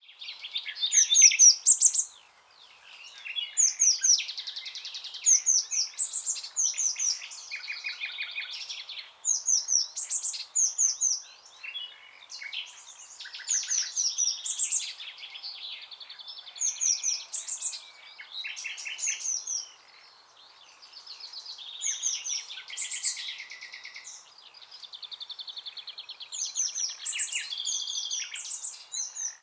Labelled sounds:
Eurasian Blue Tit (Cyanistes caeruleus)
- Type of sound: call
- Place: Wetteraukreis (near Bad Vilbel), Darmstadt, Hessen, Germany
- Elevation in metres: 150
- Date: 2019-05-01 09:30